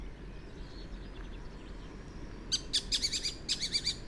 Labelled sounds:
Little Owl (Athene noctua)
- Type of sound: alarm call, call
- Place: Ryedale District (near Helperthorpe), North Yorkshire, England, United Kingdom
- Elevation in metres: 70
- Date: 2017-03-30 06:40
- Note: Little owl calls ... not filtered ... parabolic ... recorded close to nest site ... background noise ... a bit blustery